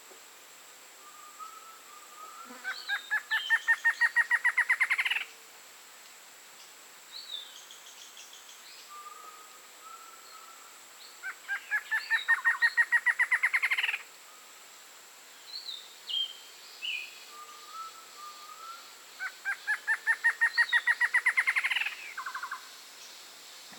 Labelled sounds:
Bolivian Slaty Antshrike (Thamnophilus sticturus)
- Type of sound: song